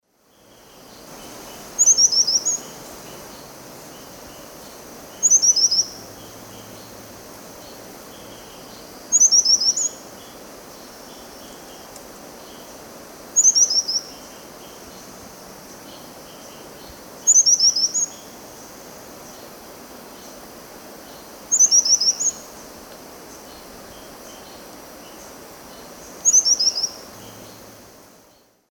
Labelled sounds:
White-winged Tanager (Piranga leucoptera)
- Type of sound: song
- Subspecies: ardens
- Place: Pichincha: Mindo area, Ecuador
- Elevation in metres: 1400